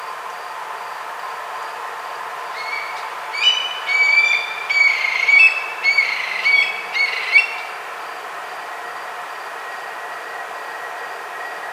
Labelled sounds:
Eurasian Stone-curlew (Burhinus oedicnemus)
- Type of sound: nocturnal flight call
- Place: Montpellier, Hérault, Occitanie, France
- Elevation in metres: 40
- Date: 2023-11-13 21:12